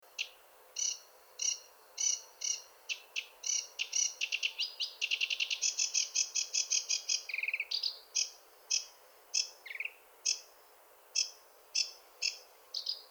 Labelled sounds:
Sedge Warbler (Acrocephalus schoenobaenus)
- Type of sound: song
- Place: Elverum, Hedmark, Norway
- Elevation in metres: 200
- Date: 2013-06-01 01:30